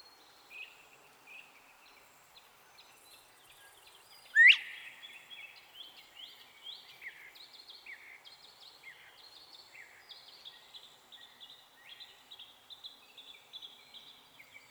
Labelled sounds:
Northern Bobwhite (Colinus virginianus)
- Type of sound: call